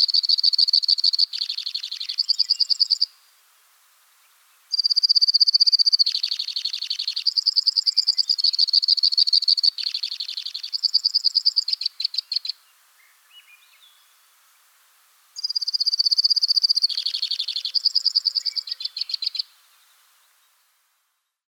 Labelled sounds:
Two-barred Crossbill (Loxia leucoptera)